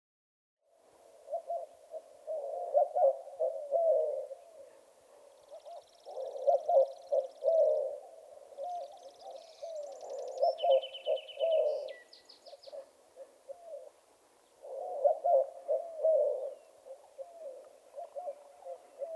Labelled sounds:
White-winged Dove (Zenaida asiatica)
- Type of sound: song
- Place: Lawrence Wood Picnic Area, Davis Mountains, Jeff Davis, Texas, United States
- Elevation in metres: 1800
- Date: 2012-04-04 07:51